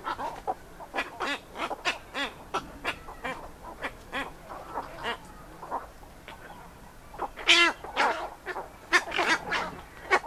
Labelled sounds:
Western Cattle Egret (Bubulcus ibis)
- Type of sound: call